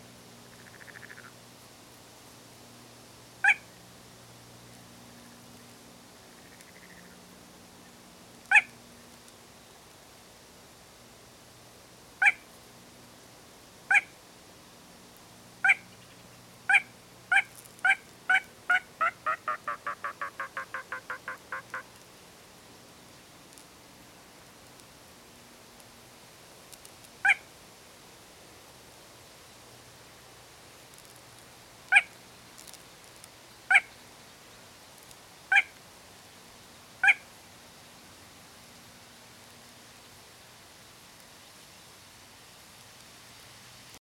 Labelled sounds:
Little Crake (Zapornia parva)
- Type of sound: song